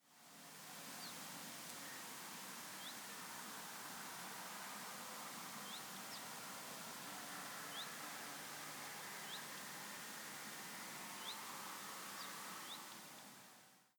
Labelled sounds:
Ortolan Bunting (Emberiza hortulana)
- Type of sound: flight call
- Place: Cordes-sur-Ciel, Tarn, Occitanie, France
- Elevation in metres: 280
- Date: 2019-08-30 07:10
- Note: NFC - Nocturnal Flight Call. High-pass filtered (1000Hz, 6dB) and amplified